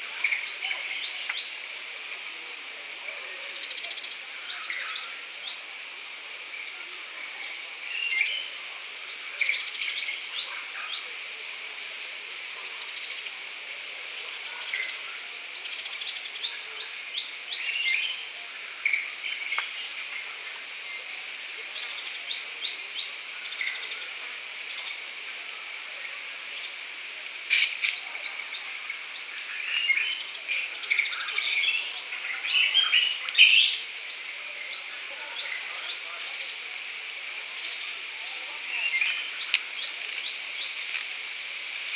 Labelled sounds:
Buff-throated Sunbird (Chalcomitra adelberti)
- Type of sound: song
- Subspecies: eboensis
- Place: Lekki, Lagos, Nigeria
- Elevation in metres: 10
- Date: 2018-02-03 16:30
- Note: two-tone song reminiscent of the Coal Tit from Europe. Recorded in the canopy of a remnant coastal swamp forest. ID based on discussion in mystery forum for XC402182 and similarity to XC91230, hence ID not 100% sure